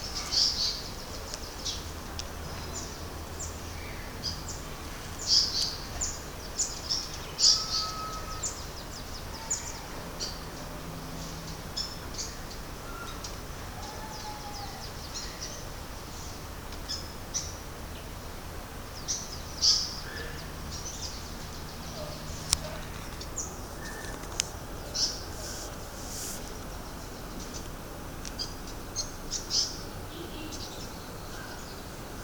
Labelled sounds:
African Paradise Flycatcher (Terpsiphone viridis)